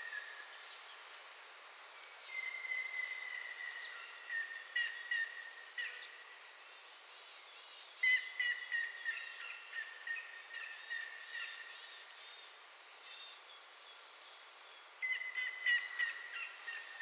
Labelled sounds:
Grey-headed Woodpecker (Picus canus)
- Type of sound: song